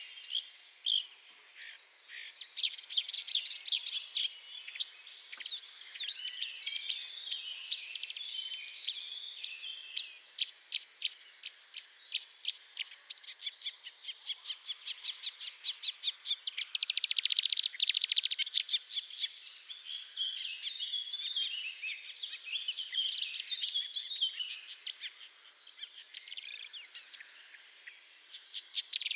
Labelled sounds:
Marsh Warbler (Acrocephalus palustris)